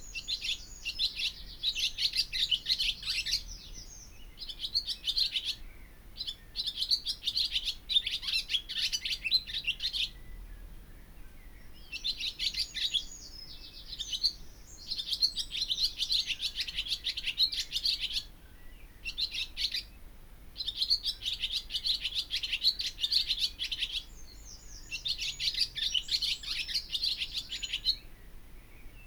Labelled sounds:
Barn Swallow (Hirundo rustica)
- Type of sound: song